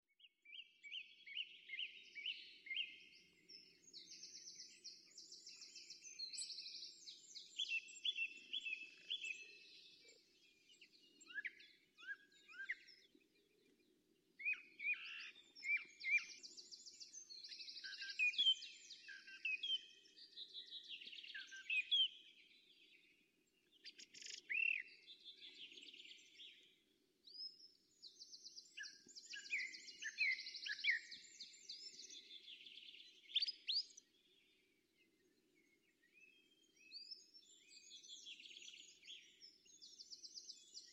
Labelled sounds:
Ring Ouzel (Turdus torquatus)
- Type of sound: song
- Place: Saint-Christophe-sur-Guiers, Isère, Auvergne-Rhône-Alpes, France
- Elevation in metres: 1500
- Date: 2011-05-02 11:00